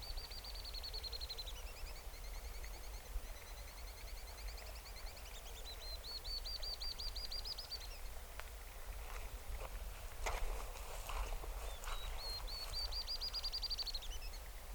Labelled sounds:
Itatiaia Spinetail (Asthenes moreirae)
- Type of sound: song